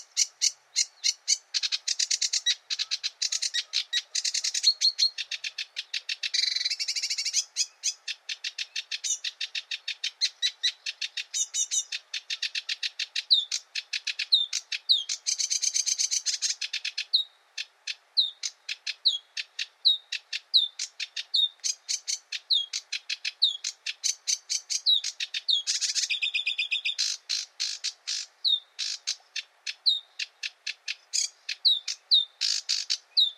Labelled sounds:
Sedge Warbler (Acrocephalus schoenobaenus)
- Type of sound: song